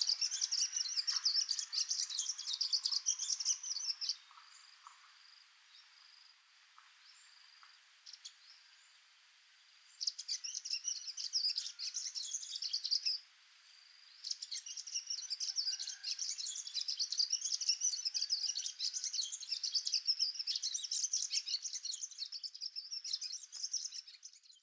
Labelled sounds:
Grey-breasted Prinia (Prinia hodgsonii)
- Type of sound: song